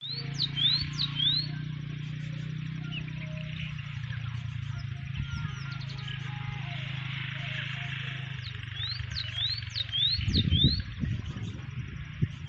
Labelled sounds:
Golden-breasted Bunting (Emberiza flaviventris)
- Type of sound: song
- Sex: male
- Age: adult
- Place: Mandegee farm, oloitoktok, Kenya
- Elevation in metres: 1500
- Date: 2020-11-08 9:19
- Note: an individual on top of a small tree